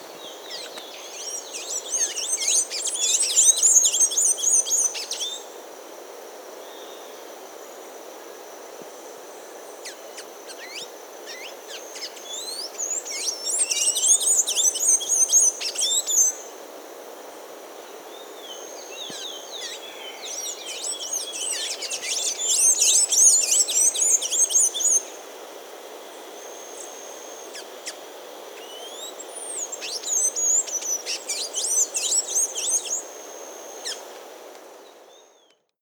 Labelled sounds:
Blue-grey Tanager (Thraupis episcopus)
- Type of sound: song
- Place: Nuevo Mundo, Resguardo Indígena Jardín de la Sierra, Orito, Putumayo, Colombia
- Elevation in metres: 1200
- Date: 2019-01-03 08:30